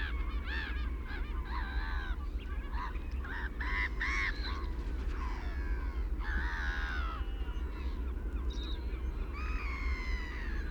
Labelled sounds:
Black-headed Gull (Chroicocephalus ridibundus)